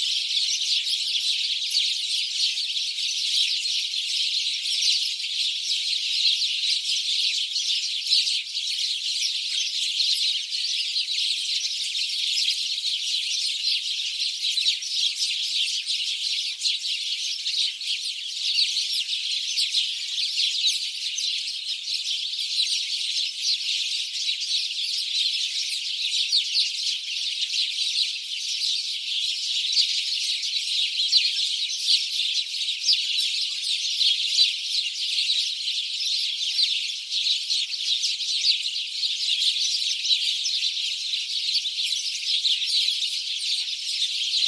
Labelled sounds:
House Sparrow (Passer domesticus)
- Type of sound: song